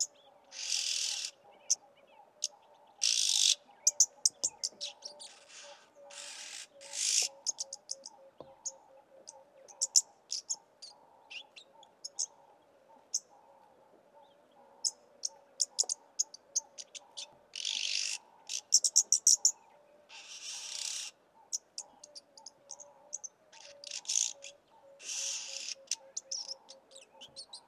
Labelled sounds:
Red-billed Oxpecker (Buphagus erythrorynchus)
- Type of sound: call